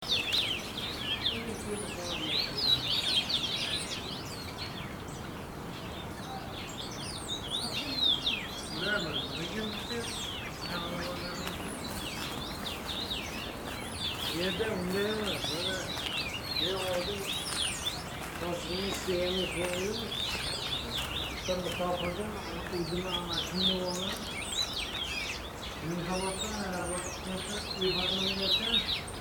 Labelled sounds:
Common Rosefinch (Carpodacus erythrinus)
- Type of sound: call, song
- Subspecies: ferghanensis
- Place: Tashkent, Tashkent Province, Uzbekistan
- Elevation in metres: 440
- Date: 2014-05-06 05:30